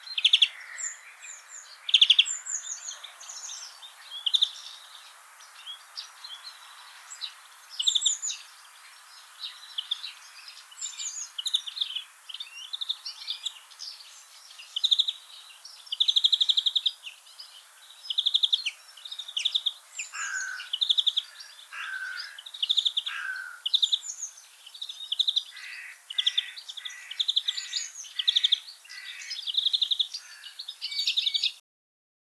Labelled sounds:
European Greenfinch (Chloris chloris)
- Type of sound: song
- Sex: female, male
- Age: adult
- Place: Egelsee, Hofstetten, Landsberg/Lech, Upper Bavaria, Bavaria, Germany
- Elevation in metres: 650
- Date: 2024-01-29 10:26
- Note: at least 3 Greenfinches with lively partial singing ("ringing"). Weather gray, but mild